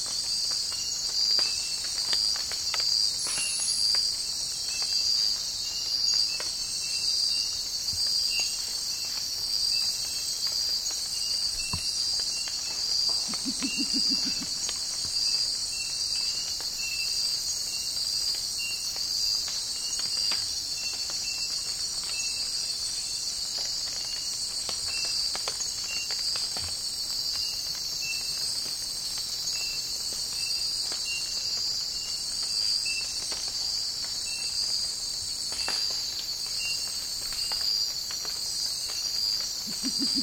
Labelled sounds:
Spectacled Owl (Pulsatrix perspicillata)